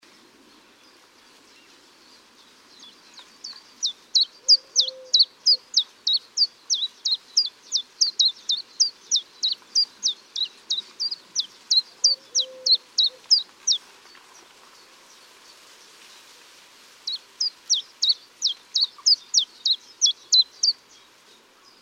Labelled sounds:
Common Chiffchaff (Phylloscopus collybita)
- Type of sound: song
- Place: Estany d'Ivars-Vilasana, El Pla d'Urgell, Catalunya, Spain
- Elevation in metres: 240
- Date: 2019-03-08 13:30